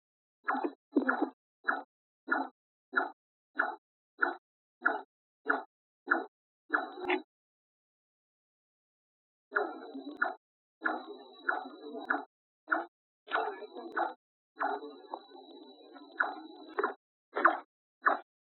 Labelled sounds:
Large-tailed Nightjar (Caprimulgus macrurus)
- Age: adult
- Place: Bhitarkanika, Kendrapara, Odisha, India
- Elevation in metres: 0
- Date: 2022-04-08 18:39